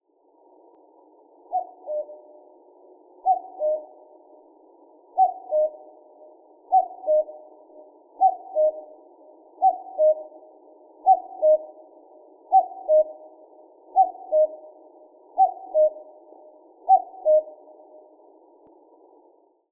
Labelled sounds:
Common Cuckoo (Cuculus canorus)
- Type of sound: song
- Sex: male
- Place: La Puebla del Río, Sevilla, Andalucía, Spain
- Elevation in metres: 20
- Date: 2016-03-20 10:00
- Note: Cuco cantando posado en un pino